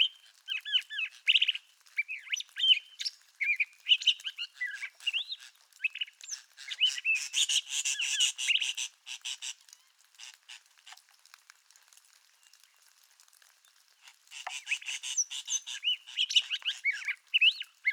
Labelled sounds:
Curve-billed Thrasher (Toxostoma curvirostre)
- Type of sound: song